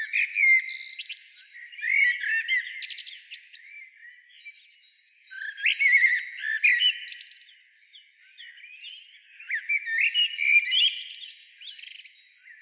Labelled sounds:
Common Blackbird (Turdus merula)
- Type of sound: song